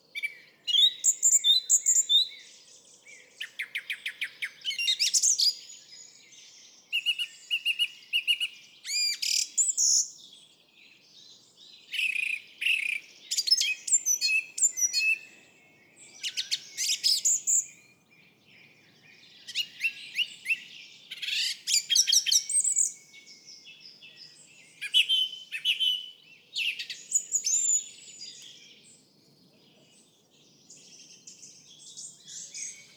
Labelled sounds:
Song Thrush (Turdus philomelos)
- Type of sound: song